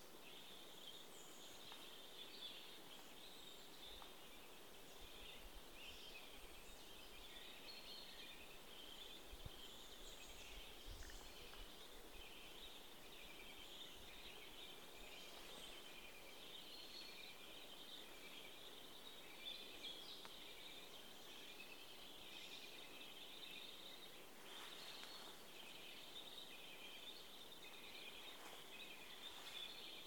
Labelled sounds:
Black Stork (Ciconia nigra)